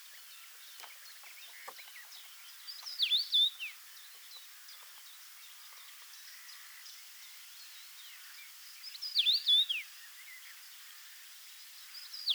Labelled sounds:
Common Rosefinch (Carpodacus erythrinus)
- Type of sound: song